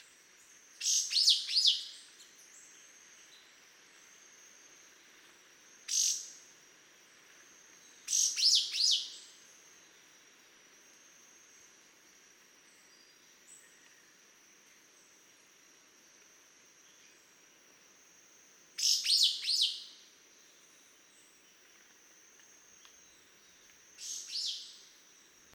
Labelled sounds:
Yellow-green Grosbeak (Caryothraustes canadensis)